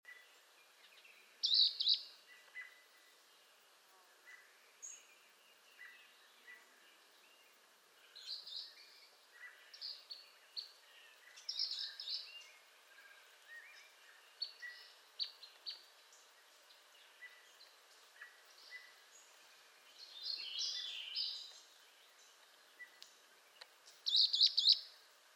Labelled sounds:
Northern Tufted Flycatcher (Mitrephanes phaeocercus)
- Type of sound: call
- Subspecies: tenuirostris
- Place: Reserva Ecológica Sierra de San Juan--La Noria, Nayarit, Mexico
- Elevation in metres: 1300
- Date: 2019-04-25 11:56
- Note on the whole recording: pair present, both vocalizing, but mostly one bird, calling while foraging 3-10 m up in oak woodland; best after 0:40; includes chip and burry, two-syllable calls